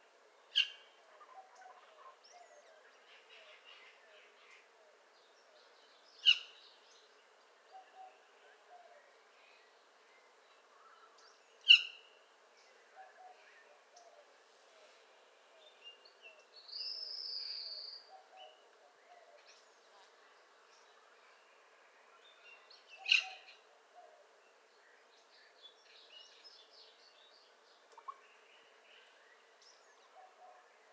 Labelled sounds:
Black-throated Magpie-Jay (Calocitta colliei)
- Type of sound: call